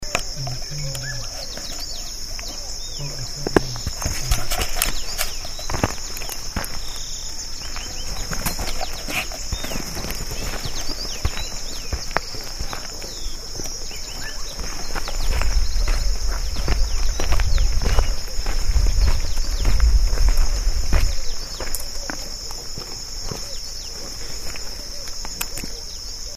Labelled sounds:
Salvadori's Seedeater (Crithagra xantholaema)
- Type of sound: song
- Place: Sof Omar, Ethiopia
- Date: 2009-10-18 15:00
- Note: very poor recording, but first one